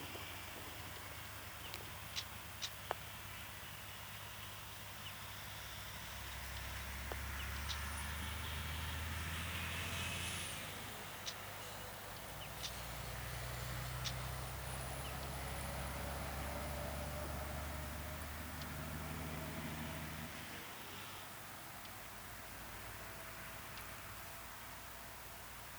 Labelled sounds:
Booted Warbler (Iduna caligata)